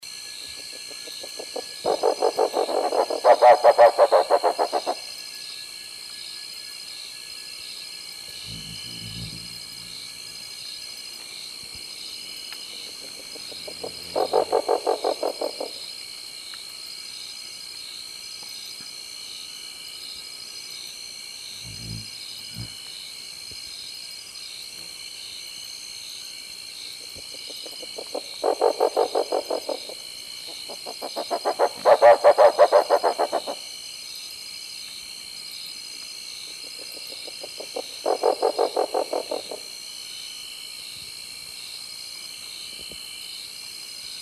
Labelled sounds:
Rusty-barred Owl (Strix hylophila)
- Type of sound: Song
- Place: PP Caa-Yari, Misiones, Argentina
- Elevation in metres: 400
- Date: 2008-12-20 22:00